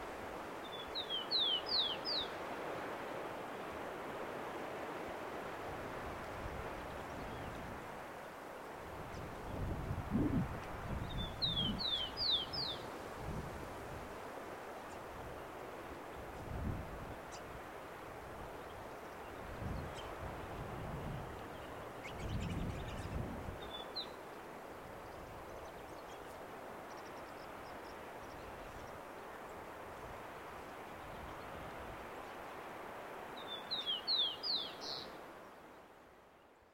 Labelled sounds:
Rufous-collared Sparrow (Zonotrichia capensis)
- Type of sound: song
- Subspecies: chilensis
- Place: Estancia Nahuel Huapi, Bariloche, Río Negro, Argentina
- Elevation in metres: 950
- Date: 2017-12-03 11:00